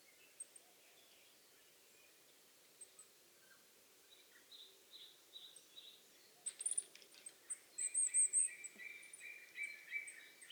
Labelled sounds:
Goldcrest (Regulus regulus)
- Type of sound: call